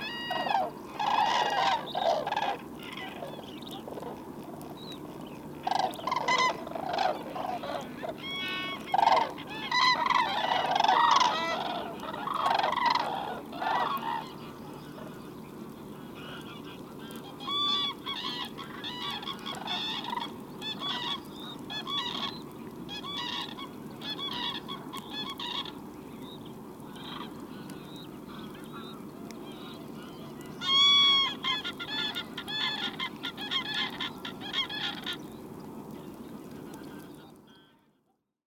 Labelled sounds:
Common Crane (Grus grus)
- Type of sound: flight call